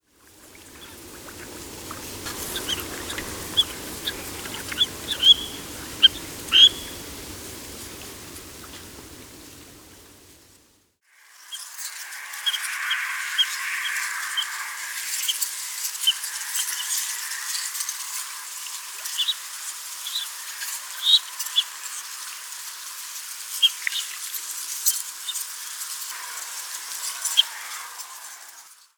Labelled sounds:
Black-necked Grebe (Podiceps nigricollis)
- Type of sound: call
- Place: Comacchio, Ferrara, Emilia-Romagna, Italy
- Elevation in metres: 0
- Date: 2015-01-06 12:00